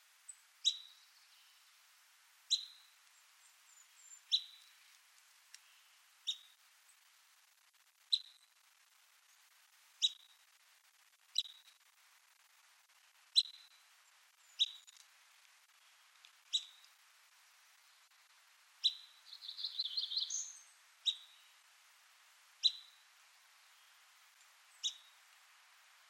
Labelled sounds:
Hammond's Flycatcher (Empidonax hammondii)